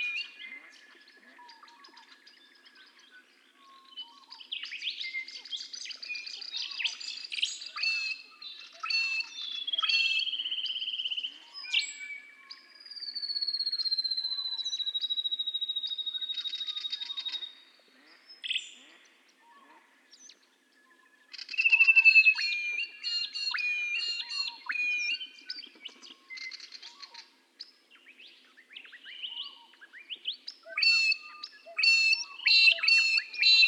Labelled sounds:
Magpie-lark (Grallina cyanoleuca)
- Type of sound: song